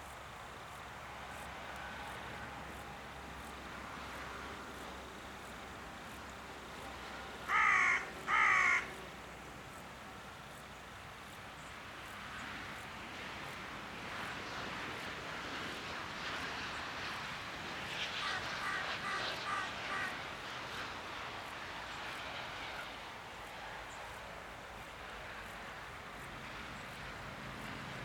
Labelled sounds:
Carrion Crow (Corvus corone)
- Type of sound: call